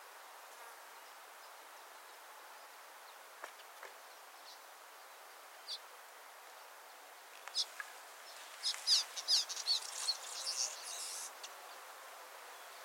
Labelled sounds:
Rüppell's Weaver (Ploceus galbula)
- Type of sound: song